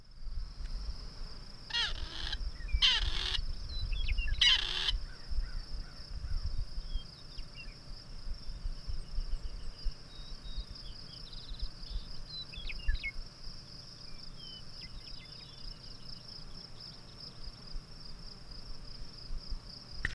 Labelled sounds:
Grey Partridge (Perdix perdix)
- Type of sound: call
- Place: Kevin Rim, Toole County, Montana, United States
- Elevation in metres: 1200
- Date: 2015-06-06 06:23